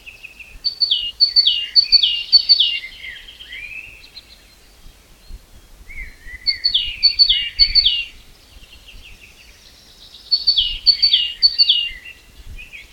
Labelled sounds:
Great Tit (Parus major)
- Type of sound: song